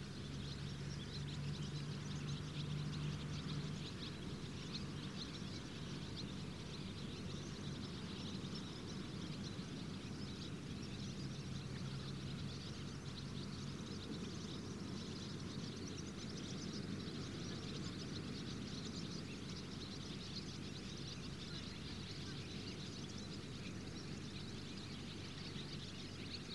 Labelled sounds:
Barn Swallow (Hirundo rustica)
- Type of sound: call